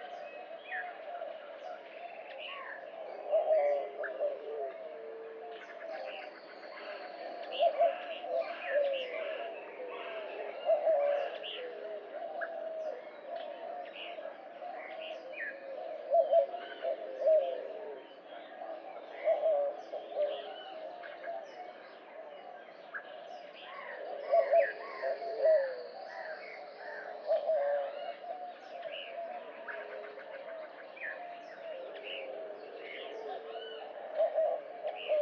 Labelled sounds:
Red-billed Pigeon (Patagioenas flavirostris)